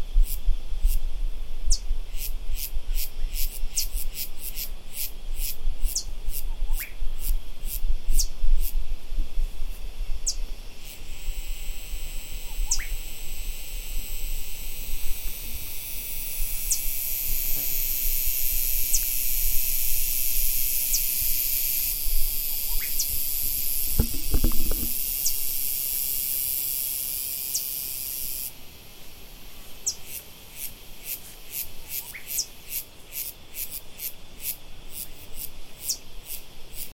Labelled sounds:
Green Honeycreeper (Chlorophanes spiza)
- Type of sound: song